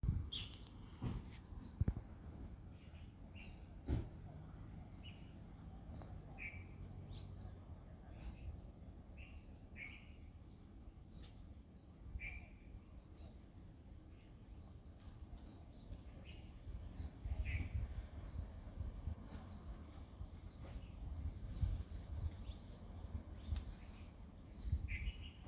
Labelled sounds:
Russet Sparrow (Passer cinnamomeus)
- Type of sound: call
- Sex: male
- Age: adult
- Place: 碧雲寺登山步道, Tainan City, Taiwan
- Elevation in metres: 380
- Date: 2023-04-03 13:30